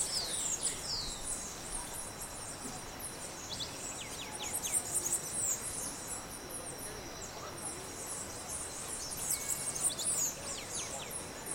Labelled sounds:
Bananaquit (Coereba flaveola)
- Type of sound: song